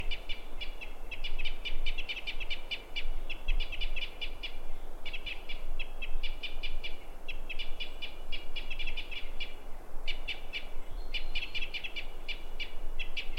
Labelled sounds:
Red Crossbill (Loxia curvirostra)
- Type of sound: alarm call, call, flight call
- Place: Stolowe Mts. National Park, near Kudowa-Zdroj, Poland
- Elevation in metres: 700
- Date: 2018-04-06 06:30
- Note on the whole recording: in 1:07 two birds hovering and fighting in fly on the crown level